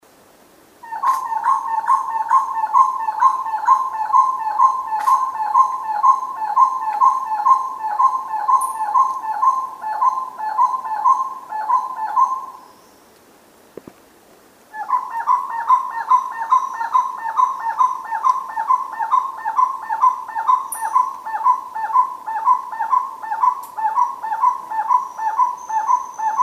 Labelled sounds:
Spot-winged Wood Quail (Odontophorus capueira)
- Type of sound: song
- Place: Serra de Baturite, Ceará, Brazil
- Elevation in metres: 800
- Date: 2011-07-20